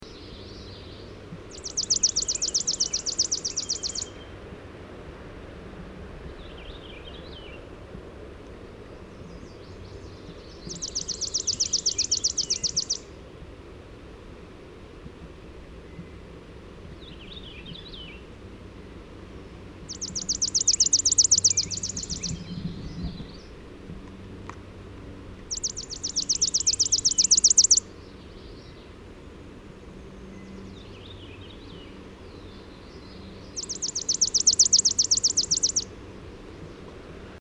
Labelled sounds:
Chipping Sparrow (Spizella passerina)
- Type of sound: song
- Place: New York: Arnot Forest--Irish Hill, 2.6 km E Cayuta, United States
- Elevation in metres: 600
- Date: 2018-06-12 07:30